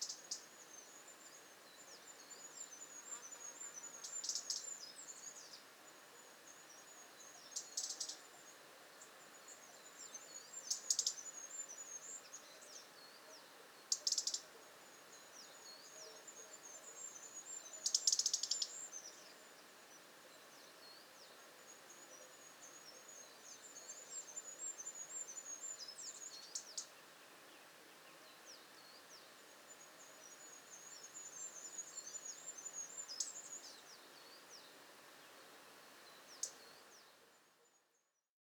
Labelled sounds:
European Robin (Erithacus rubecula)
- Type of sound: call